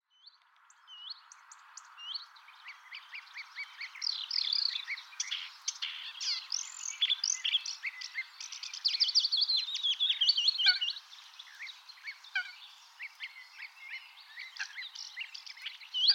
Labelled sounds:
Marsh Warbler (Acrocephalus palustris)
- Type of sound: song
- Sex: male
- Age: adult
- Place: Alhagen våtmark, Nynäshamn, Södermanland, Sweden
- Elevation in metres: 20
- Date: 2023-06-03 06:30
- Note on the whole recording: Male on breeding territory close to busy road. High pass filter applied